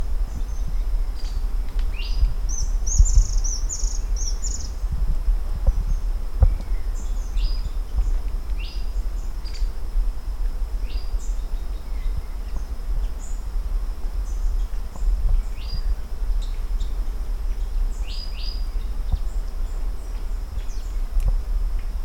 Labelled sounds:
Black-capped Tyrannulet (Phyllomyias nigrocapillus)
- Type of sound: song
- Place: Canaan - Ratachal 1, Peru
- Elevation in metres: 2100
- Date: 2022-07-10 10:00